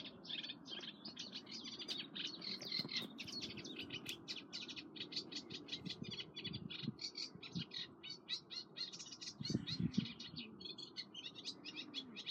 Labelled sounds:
Eurasian Reed Warbler (Acrocephalus scirpaceus)
- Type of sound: song
- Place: Sint-Truiden, Limburg, Vlaanderen, Belgium
- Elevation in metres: 40
- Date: 2018-06-03 15:00